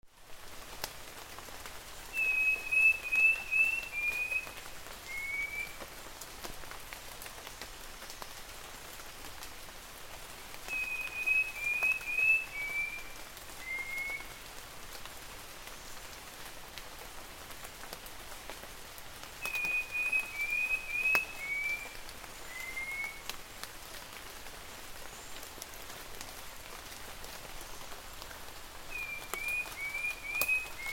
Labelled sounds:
Flutist Wren (Microcerculus ustulatus)
- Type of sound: song
- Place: La Escalera, Sierra de Lema, Bolívar, Venezuela
- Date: 2008-08-14